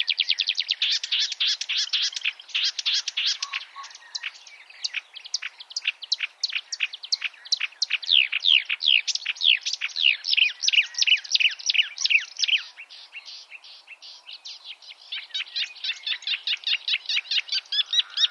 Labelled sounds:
Marsh Warbler (Acrocephalus palustris)
- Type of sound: song